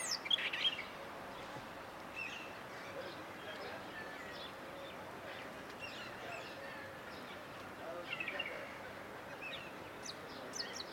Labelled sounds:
Upcher's Warbler (Hippolais languida)
- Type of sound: song